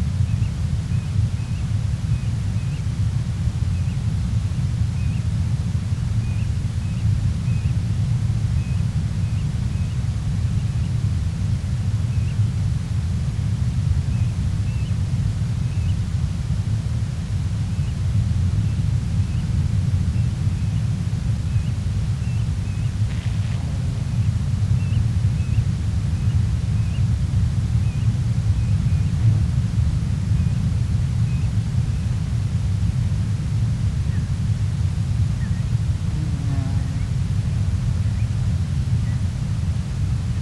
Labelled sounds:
Red Knot (Calidris canutus)
- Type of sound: nocturnal flight call